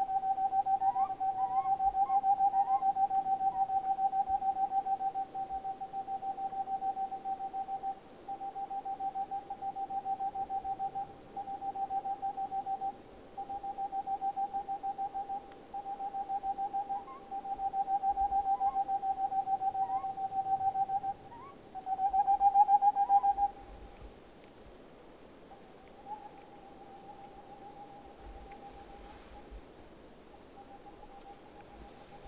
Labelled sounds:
Boreal Owl (Aegolius funereus)